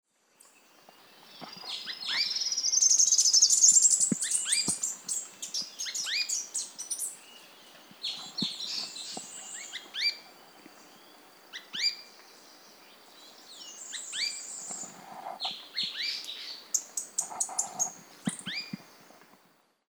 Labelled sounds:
Three-striped Warbler (Basileuterus tristriatus)
- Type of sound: call, song
- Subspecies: tristriatus
- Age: adult
- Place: RE Cerro Plateado (west border) - Cordillera del Cóndor, Ecuador
- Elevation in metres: 2000
- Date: 2016-09-05 09:00